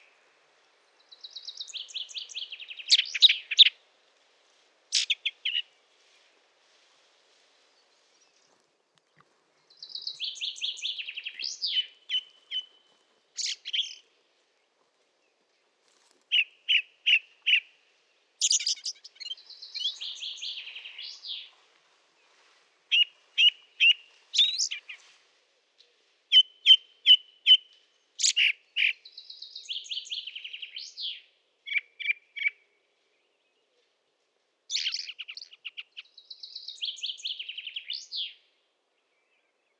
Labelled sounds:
Ring Ouzel (Turdus torquatus)
- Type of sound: song